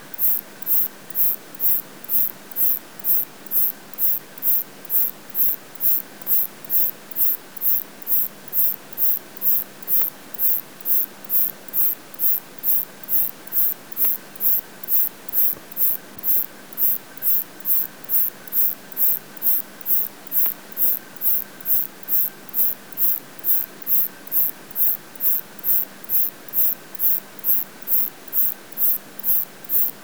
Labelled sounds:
Two-toothed Bush-cricket (Thyreonotus bidens)
- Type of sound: calling song
- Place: Jaen, Torre del Vinagre, Guadalquivir, N Cazorla, Spain
- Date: 1980-09-21